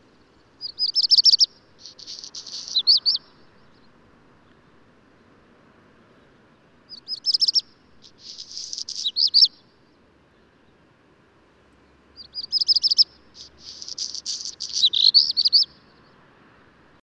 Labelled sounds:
Black Redstart (Phoenicurus ochruros)
- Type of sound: song